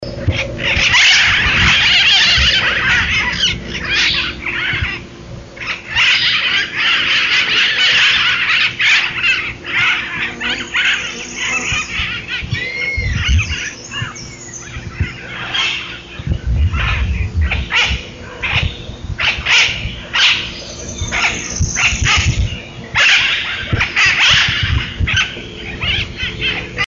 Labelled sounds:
Red-masked Parakeet (Psittacara erythrogenys)
- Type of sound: flight call
- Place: Quebrada Negrahuasi, Laquipampa, Peru
- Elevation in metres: 600
- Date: 2007-12-19 9:15